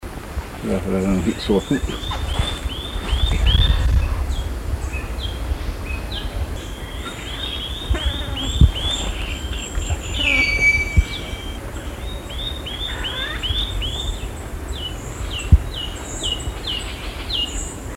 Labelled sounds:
Makira Flycatcher (Myiagra cervinicauda)
- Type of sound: song
- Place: Tawaitara 3 km E Kirakira, Makira, Solomon Islands
- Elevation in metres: 20
- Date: 2006-11-25 08:20
- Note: G. Dutson id. Not seen. Myiagra cervinicauda came in after pb, but not seen vocalising. Tape ref. A 50, 58, 61